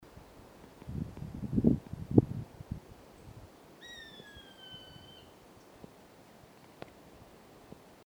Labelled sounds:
Grey Hawk (Buteo plagiatus)
- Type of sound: call
- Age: adult
- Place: Nagatac, Magallanes, San Ramón, Provincia de Alajuela, Costa Rica
- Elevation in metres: 700
- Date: 2020-03-12 11:00